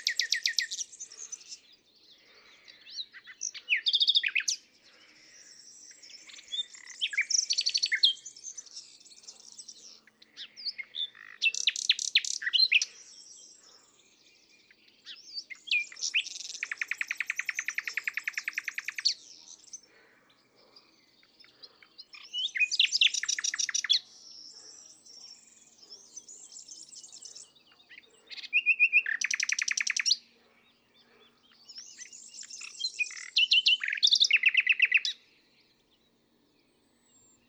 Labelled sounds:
Common Nightingale (Luscinia megarhynchos)
- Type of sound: song